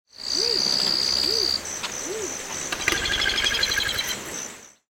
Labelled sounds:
Crested Pigeon (Ocyphaps lophotes)
- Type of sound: call
- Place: Longreach, Queensland, Australia
- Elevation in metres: 190
- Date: 2013-04-02 16:30